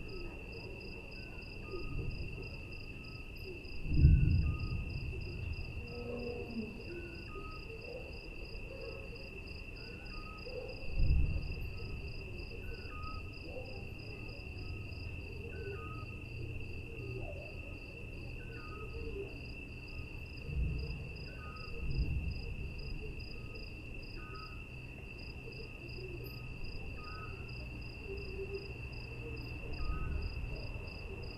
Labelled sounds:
Eurasian Scops Owl (Otus scops)
- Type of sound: song